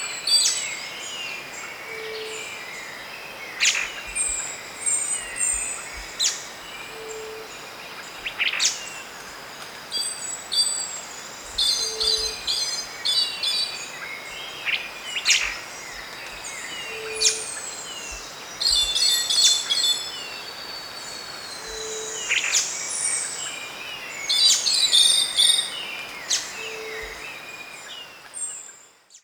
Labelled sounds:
Blacksmith Thrush (Turdus subalaris)
- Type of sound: song